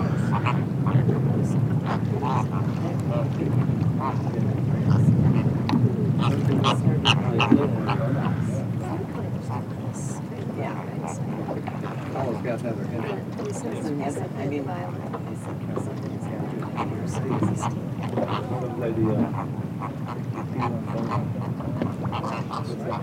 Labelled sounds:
American Flamingo (Phoenicopterus ruber)